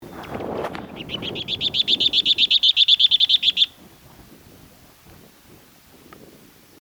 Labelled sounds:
Rufous-banded Miner (Geositta rufipennis)
- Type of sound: song
- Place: Meseta Lago Buenos Aires, Santa Cruz, Argentina
- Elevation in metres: 1400
- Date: 2018-02-22 19:00
- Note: From about 20ft away in a small canyon on the edge of the plateau